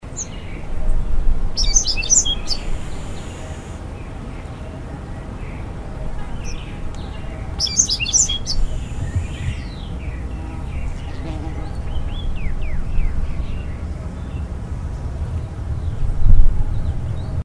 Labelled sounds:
Black-faced Grassquit (Melanospiza bicolor)
- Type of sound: song
- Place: Colombia Cabo de la Vela (Guajira), Colombia
- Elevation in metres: 0
- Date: 2005-10-30